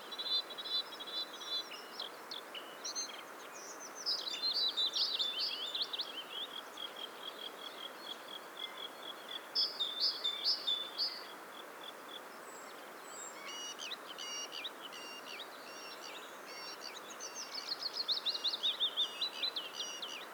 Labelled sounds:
Bluethroat (Luscinia svecica)
- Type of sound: song